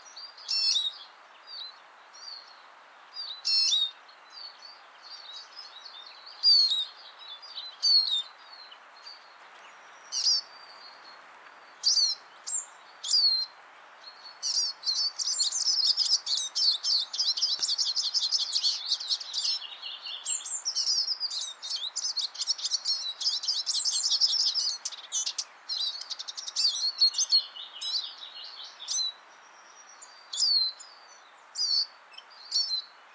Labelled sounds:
Eurasian Siskin (Spinus spinus)